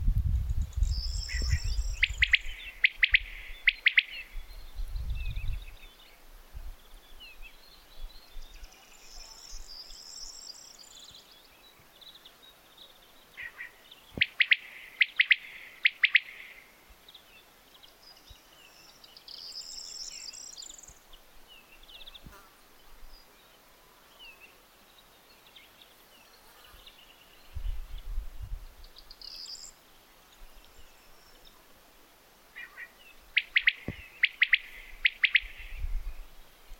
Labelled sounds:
Common Quail (Coturnix coturnix)
- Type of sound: song
- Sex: male
- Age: adult
- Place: Montejaque (Llanos de Líbar), Málaga, Andalucía, Spain
- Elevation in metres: 1000
- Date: 2020-06-15 18:30